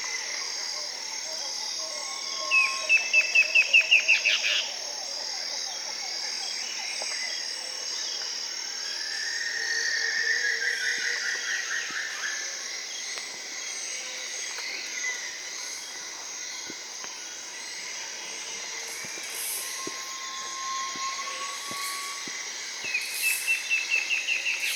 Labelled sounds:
Spix's Warbling Antbird (Hypocnemis striata)
- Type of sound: song